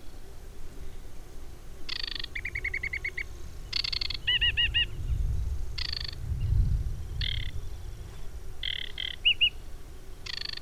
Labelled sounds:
Aquatic Warbler (Acrocephalus paludicola)
- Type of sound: song